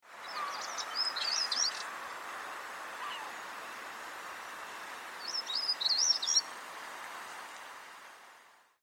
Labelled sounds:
European Stonechat (Saxicola rubicola)
- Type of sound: song
- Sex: male
- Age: adult
- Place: Litoral de Moledo, Caminha, Viana do Castelo, Portugal
- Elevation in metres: 10
- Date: 2023-02-18 10:25